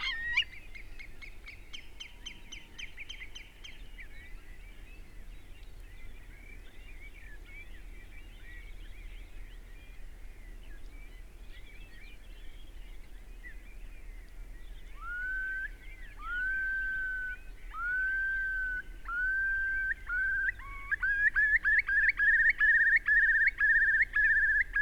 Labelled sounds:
Eurasian Curlew (Numenius arquata)